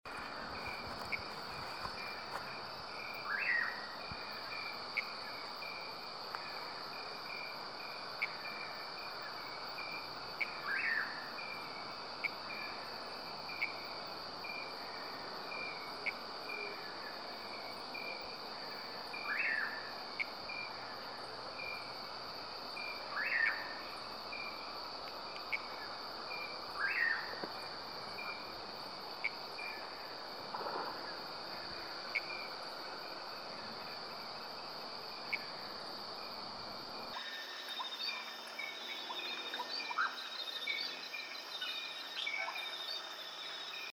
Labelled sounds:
Pauraque (Nyctidromus albicollis)
- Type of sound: call
- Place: Reserva Ecológica de Guapiaçu, RJ, Brazil
- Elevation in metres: 50
- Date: 2010-08-23 17:50